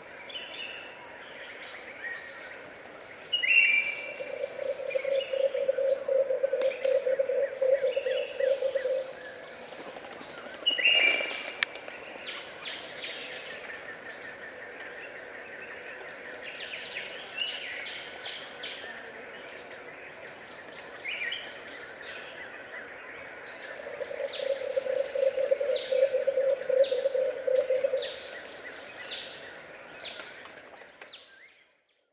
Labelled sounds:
Red Collared Dove (Streptopelia tranquebarica)
- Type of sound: song